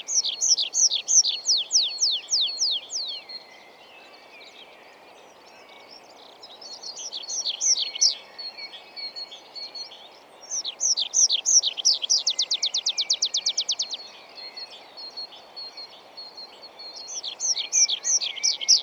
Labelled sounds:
Tree Pipit (Anthus trivialis)
- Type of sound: song